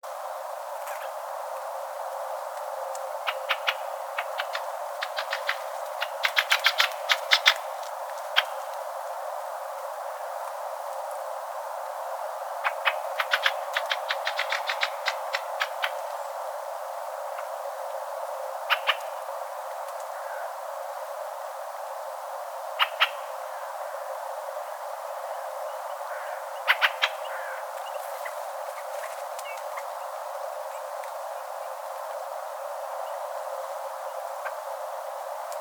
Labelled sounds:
Fieldfare (Turdus pilaris)
- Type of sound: call
- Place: Cheboksary, gorod Cheboksary, Республика Чувашская - Чувашия, Russian Federation
- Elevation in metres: 190
- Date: 2014-12-10 10:00